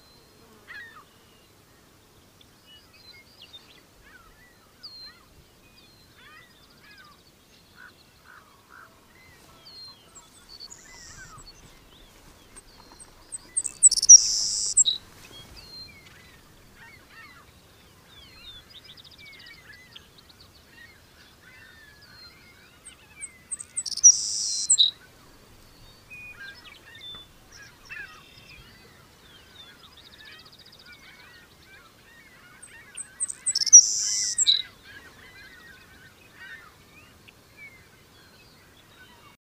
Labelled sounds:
Savannah Sparrow (Passerculus sandwichensis)
- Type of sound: song